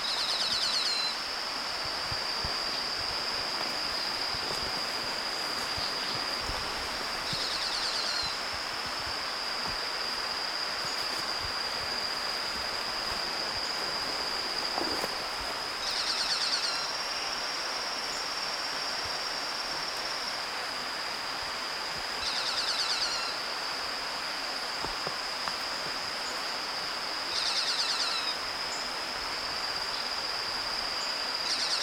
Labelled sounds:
Boat-billed Flycatcher (Megarynchus pitangua)
- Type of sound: daytime call